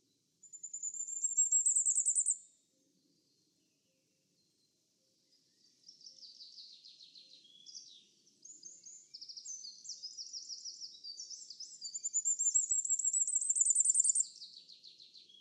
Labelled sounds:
Common Firecrest (Regulus ignicapilla)